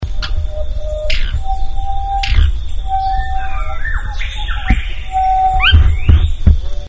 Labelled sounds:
Rufous-crowned Tody-Flycatcher (Poecilotriccus ruficeps)
- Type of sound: song
- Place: San Bernardo (Cundinamarca), Colombia
- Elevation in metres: 2500
- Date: 2008-08-03